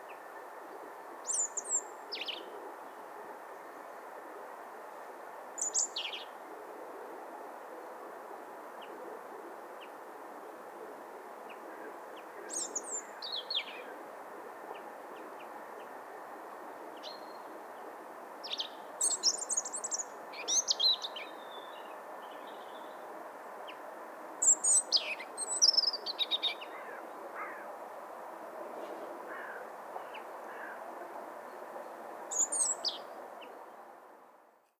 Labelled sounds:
European Robin (Erithacus rubecula)
- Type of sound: song